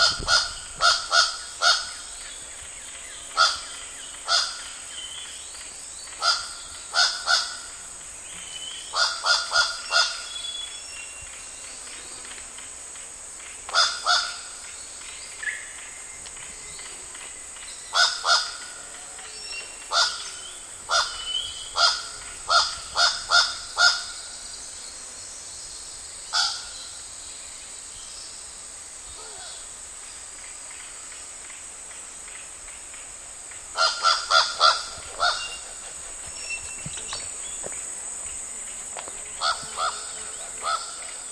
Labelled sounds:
Long-billed Crow (Corvus validus)
- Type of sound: call
- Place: Weda, Central Halmahera, North Maluku, Indonesia
- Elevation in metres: 200
- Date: 2013-09-16 15:00